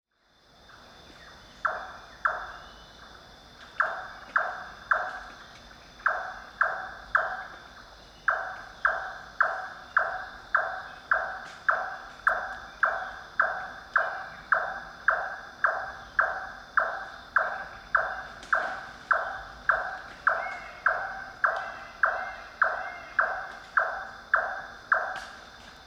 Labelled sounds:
Large-tailed Nightjar (Caprimulgus macrurus)
- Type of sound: song
- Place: Bardiya National Park, Bardiya, Lumbini Province, Nepal
- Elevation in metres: 170
- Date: 2023-02-26 19:00